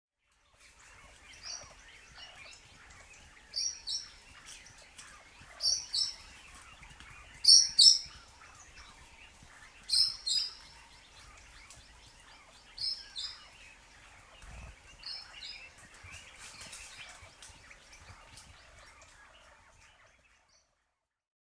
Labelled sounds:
Meyer's Parrot (Poicephalus meyeri)
- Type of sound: flight call
- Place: Kafue National Park, Zambia
- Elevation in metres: 1100
- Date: 2023-08-22 06:30